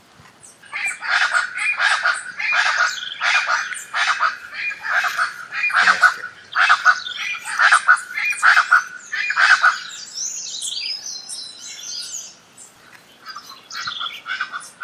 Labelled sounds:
East Brazilian Chachalaca (Ortalis araucuan)
- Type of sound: song
- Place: Maceió, Maceió, State of Alagoas, Brazil
- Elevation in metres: 60
- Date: 2022-01-08 5:30